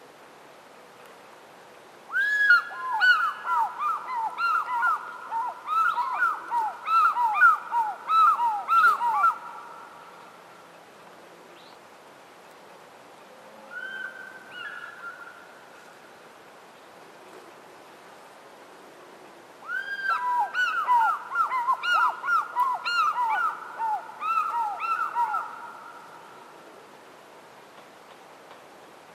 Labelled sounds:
African Fish Eagle (Haliaeetus vocifer)
- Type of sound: call, flight call
- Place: Port Alfred, Western District, Eastern Cape, South Africa
- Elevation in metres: 30
- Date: 2017-07-04 11:00
- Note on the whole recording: Three fish eagles seen calling. One adult was circling very high in the sky and an adult and an immature were answering from an Acacia Karoo tree below the bird in the air. Recorded in mid winter on a warm morning